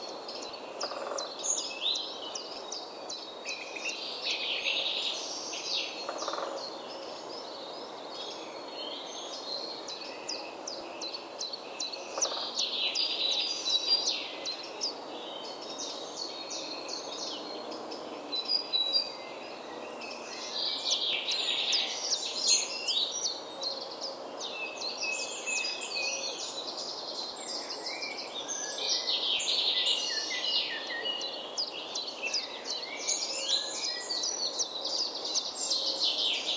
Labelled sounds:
Song Thrush (Turdus philomelos)
- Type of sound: song